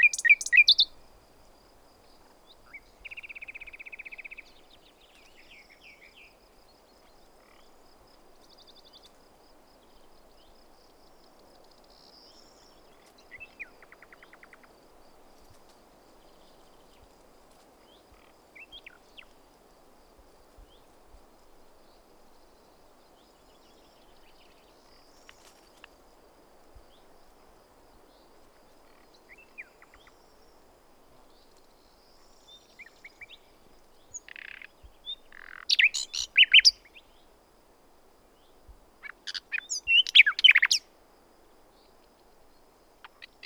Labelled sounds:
Common Nightingale (Luscinia megarhynchos)
- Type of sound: song